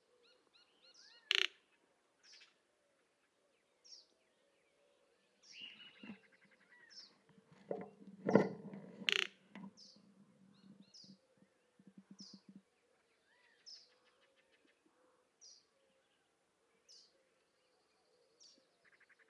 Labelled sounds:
Greater Roadrunner (Geococcyx californianus)
- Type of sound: bill rattle